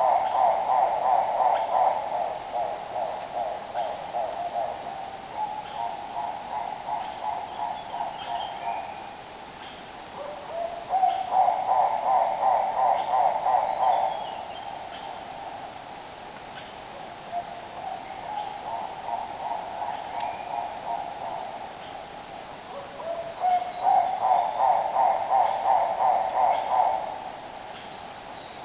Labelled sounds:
Livingstone's Turaco (Tauraco livingstonii)
- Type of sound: song